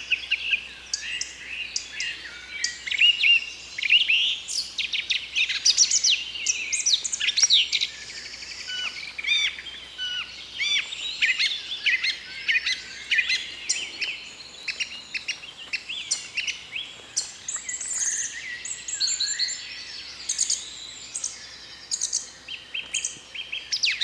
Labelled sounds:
Song Thrush (Turdus philomelos)
- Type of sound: song